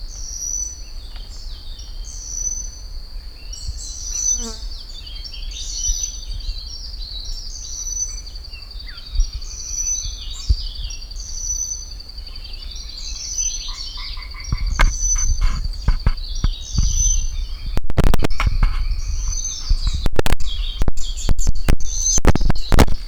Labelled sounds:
Taliabu Bush Warbler (Locustella portenta)
- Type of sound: song